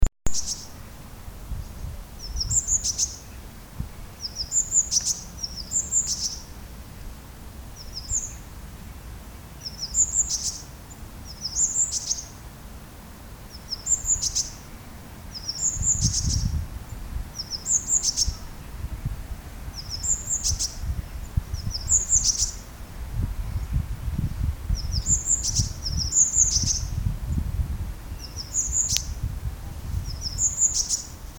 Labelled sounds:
Eurasian Blue Tit (Cyanistes caeruleus)
- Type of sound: call
- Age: adult
- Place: Poznań, Poznań, wielkopolskie, Poland
- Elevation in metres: 80
- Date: 2020-03-19 18:00